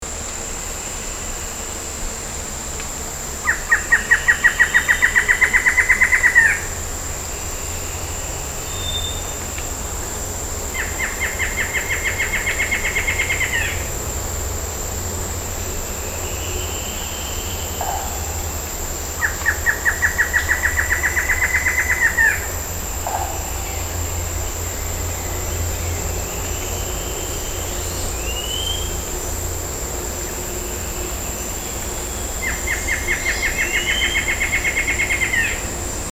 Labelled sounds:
Black-hooded Antshrike (Thamnophilus bridgesi)
- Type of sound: song
- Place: Puntarenas, Costa Rica
- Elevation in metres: 30
- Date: 2014-07-25 07:30